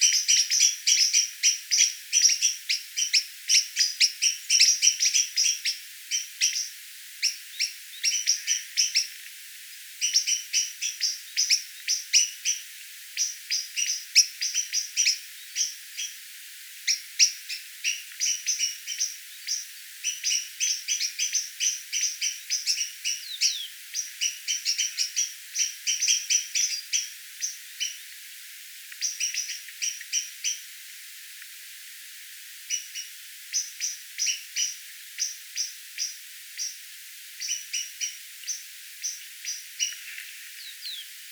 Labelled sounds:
Common Blackbird (Turdus merula)
- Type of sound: alarm call, flight call, taking off
- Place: Malzéville, Meurthe-et-Moselle, Grand Est, France
- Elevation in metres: 380
- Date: 2017-01-15 09:00